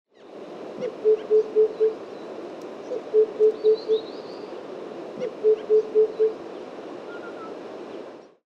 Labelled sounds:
Himalayan Cuckoo (Cuculus saturatus)
- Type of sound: song
- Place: Lower Mandala road, Arrunachal Pradesh, India
- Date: 2018-04-06 06:30